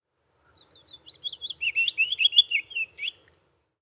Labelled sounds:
Willow Warbler (Phylloscopus trochilus)
- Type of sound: subsong
- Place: Kåddis, Umeå, Västerbottens län, Sweden
- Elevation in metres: 60
- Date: 2022-08-24 07:00